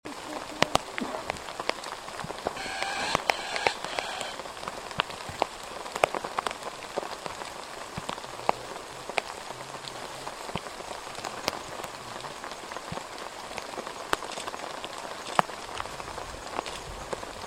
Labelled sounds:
Red-capped Coua (Coua ruficeps)
- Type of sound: call
- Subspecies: ruficeps
- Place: Mahajanga Province; Ankarafantsika National Park, Madagascar
- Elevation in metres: 180
- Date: 2013-11-14 10:00
- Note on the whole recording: Calling in the dry forest, two call types, one presumably an alarm